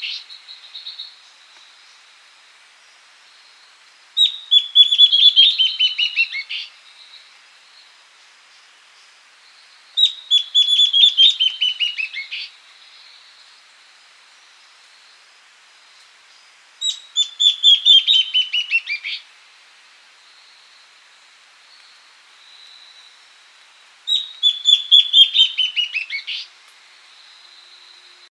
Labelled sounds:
Guianan Warbling Antbird (Hypocnemis cantator)
- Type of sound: song